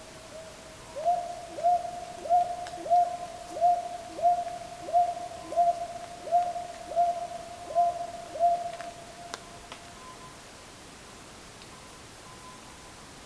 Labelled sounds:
Northern Boobook (Ninox japonica)
- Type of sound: song